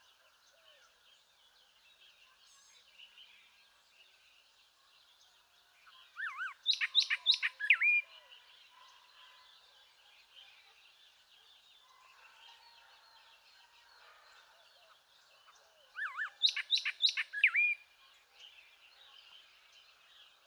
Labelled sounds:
Blue Mockingbird (Melanotis caerulescens)
- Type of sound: song